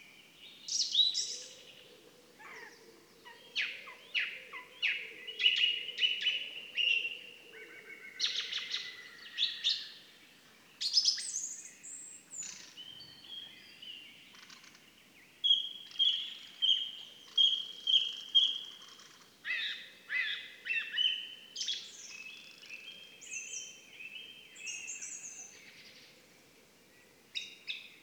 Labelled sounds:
Song Thrush (Turdus philomelos)
- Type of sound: song